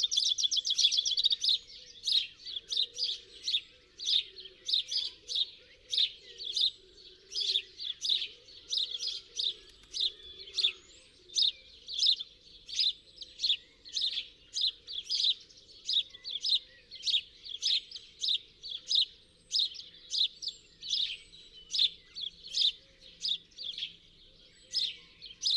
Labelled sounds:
House Sparrow (Passer domesticus)
- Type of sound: call